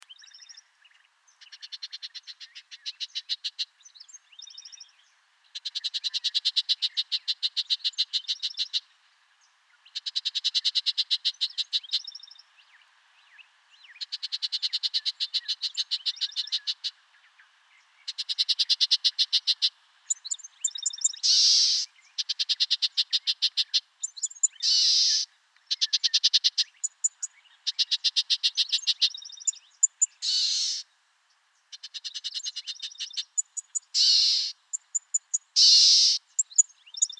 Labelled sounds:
Black-tailed Gnatcatcher (Polioptila melanura)
- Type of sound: call, song
- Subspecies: lucida
- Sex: male
- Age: adult
- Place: San Bernardino National Wildlife Refuge, Cochise County, Arizona, United States
- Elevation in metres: 1100
- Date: 2020-03-07 10:42
- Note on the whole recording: interval shortened at 1:10; male singing and calling from a dense brushpile, including high seee calls